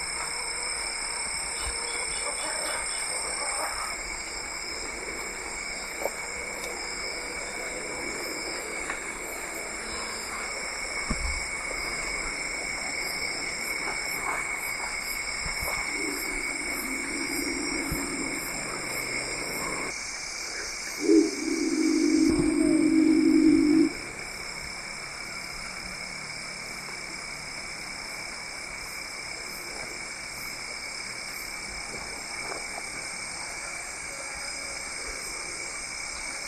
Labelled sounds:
Cinnamon-bellied Imperial Pigeon (Ducula basilica)
- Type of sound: song